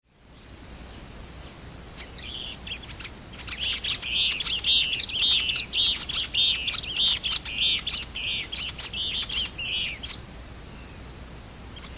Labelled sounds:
Yellow-bellied Elaenia (Elaenia flavogaster)
- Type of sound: song
- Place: Banhado do Maçarico region, Rio Grande, Rio Grande do Sul, Brazil
- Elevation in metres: 6
- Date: 2011-06-06 14:00
- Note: After playback; in tall bushes amidst grasslands and wetlands